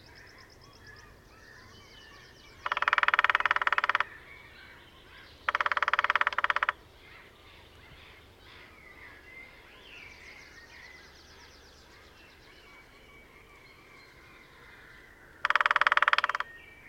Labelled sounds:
Lesser Spotted Woodpecker (Dryobates minor)